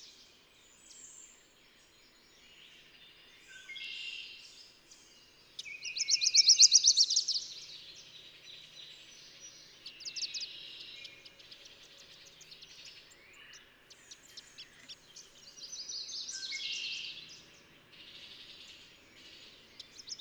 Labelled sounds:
Wilson's Warbler (Cardellina pusilla)